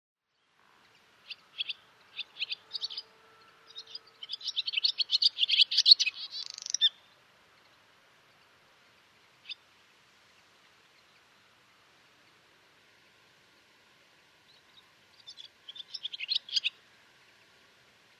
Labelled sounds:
Barn Swallow (Hirundo rustica)
- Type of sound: flight call, song
- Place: Saeftinghe, Zeeland, Netherlands
- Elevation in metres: 0
- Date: 2021-09-02 09:30